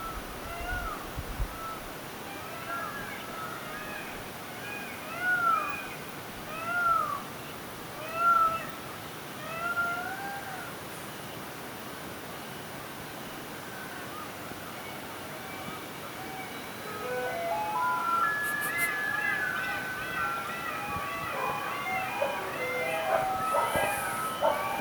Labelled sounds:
Indian Peafowl (Pavo cristatus)
- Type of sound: song